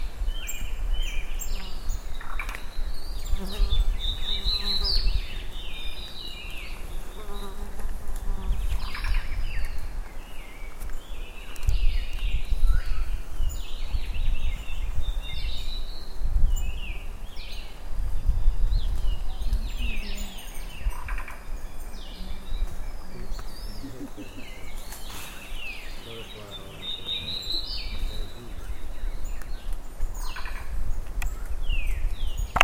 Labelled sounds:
Black-billed Cuckoo (Coccyzus erythropthalmus)
- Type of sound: call
- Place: Jorupe reserve, east of Macará, Loja, Ecuador
- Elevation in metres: 700
- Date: 2015-03-22 09:30
- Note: Bird glimpsed but mostly hidden